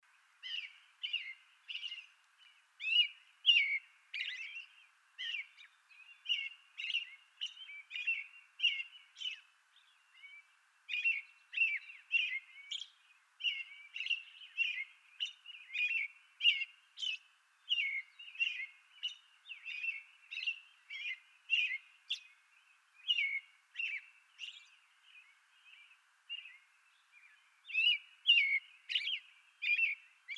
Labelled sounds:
American Robin (Turdus migratorius)
- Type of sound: dawn song
- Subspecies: propinquus
- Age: adult
- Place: Wheeler Peak CG, Great Basin NP, Nevada, United States
- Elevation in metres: 3000
- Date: 2018-06-08 04:24
- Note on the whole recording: multiple birds singing at dawn; not seen